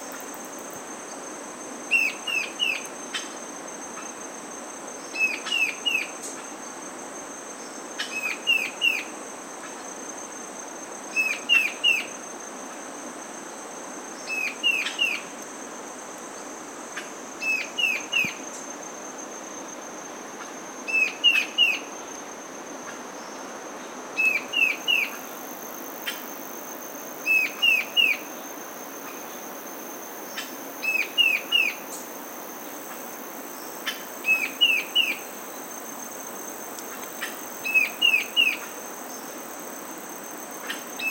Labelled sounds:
Peruvian Warbling Antbird (Hypocnemis peruviana)
- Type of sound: call